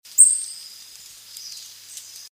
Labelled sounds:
Handsome Fruiteater (Pipreola formosa)
- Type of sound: call
- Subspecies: formosa
- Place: Henri Pittier NP, Aragua, Venezuela
- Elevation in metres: 1100
- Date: 2009-03-13